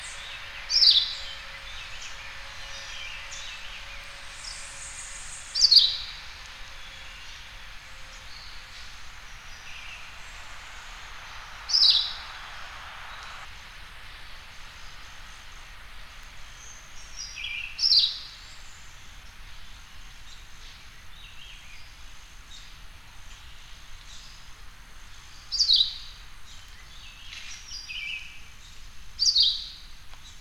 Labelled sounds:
Lesser Greenlet (Pachysylvia decurtata)
- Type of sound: song
- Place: Palenque ruins, Chiapas, Mexico
- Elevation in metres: 50
- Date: 2003-04-08 07:45
- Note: ID certainty 100%. (Archiv. tape 162 side A track 40 seq. A)